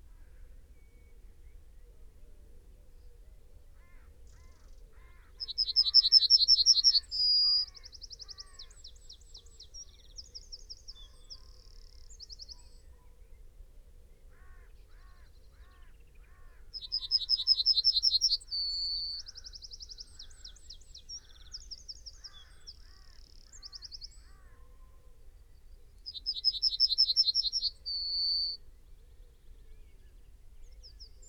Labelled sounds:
Yellowhammer (Emberiza citrinella)
- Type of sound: song